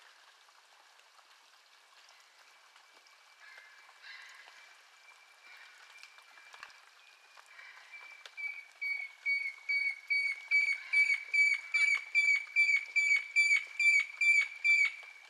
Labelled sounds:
Eared Quetzal (Euptilotis neoxenus)
- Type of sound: song